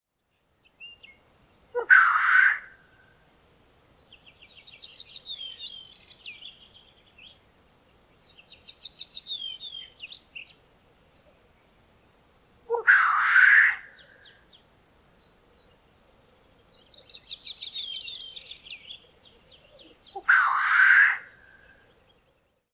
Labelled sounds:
Black Grouse (Lyrurus tetrix)
- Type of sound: song
- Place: Hössjö, Umeå, Västerbottens län, Sweden
- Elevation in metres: 80
- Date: 2020-05-22 06:00